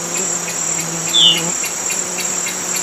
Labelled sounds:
White-rumped Monjita (Xolmis velatus)
- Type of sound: call
- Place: Reserva do Setor Sítio de Recreio Caraíbas-Goiânia, Goiás, Brazil
- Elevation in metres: 750
- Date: 2020-05-01 16:33